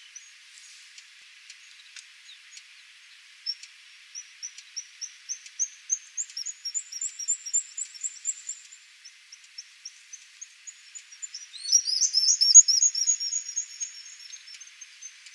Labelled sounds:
Black Guillemot (Cepphus grylle)